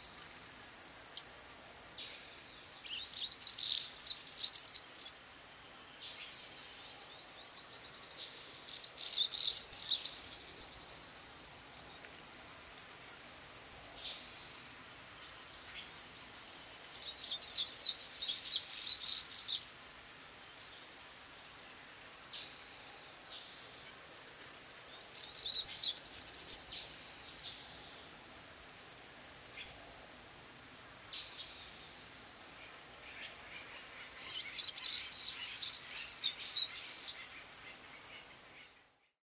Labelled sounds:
Townsend's Warbler (Setophaga townsendi)